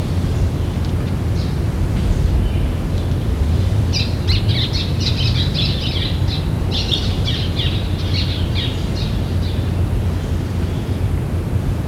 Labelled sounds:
Kosrae White-eye (Zosterops cinereus)
- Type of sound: call
- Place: Pacific Tree Lodge, Mangroves, Kosrae, Federated States of Micronesia, Micronesia
- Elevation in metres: 5
- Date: 2008-10-08 5:45